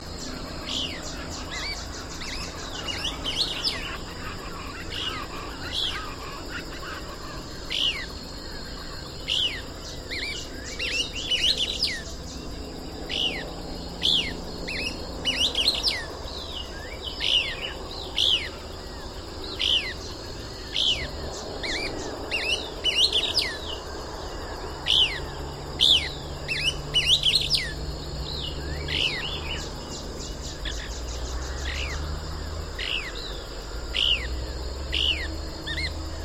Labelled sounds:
Couch's Kingbird (Tyrannus couchii)
- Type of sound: song
- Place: Rancho Isla, Papantla, Veracruz, Mexico
- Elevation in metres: 180
- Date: 2017-04-04 06:30